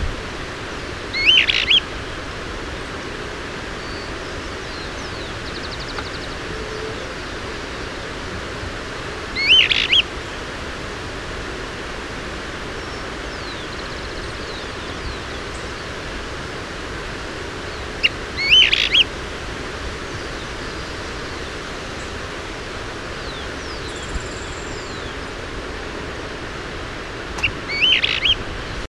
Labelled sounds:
Highland Elaenia (Elaenia obscura)
- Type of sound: song